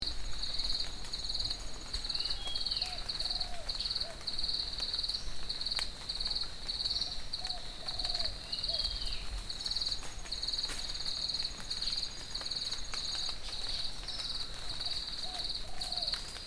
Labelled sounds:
Puff-throated Babbler (Pellorneum ruficeps)
- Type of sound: song
- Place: Small forest fragment near to the camp of Laos university, tropical forestry excursion 2018 Vientiane Prefecture, Laos
- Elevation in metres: 220
- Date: 2018-11-05 07:30
- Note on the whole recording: Probably same pair that in other recordings in this specific point. Recording distance was 20 meters